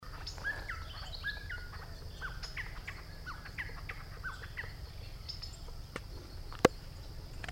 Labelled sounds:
Rufous-backed Wren (Campylorhynchus capistratus)
- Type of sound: song
- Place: El Tizatillo, near Tegucigalpa, Honduras
- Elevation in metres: 1300
- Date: 2015-10-10 06:30